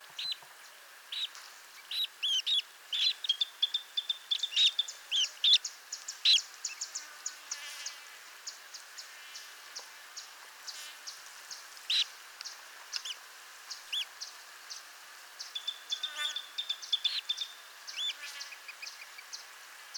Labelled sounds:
Western Sandpiper (Calidris mauri)
- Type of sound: call
- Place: Unión Hidalgo, Juchitán de Zaragoza, Oaxaca, Mexico
- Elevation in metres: 10
- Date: 2021-02-18 08:30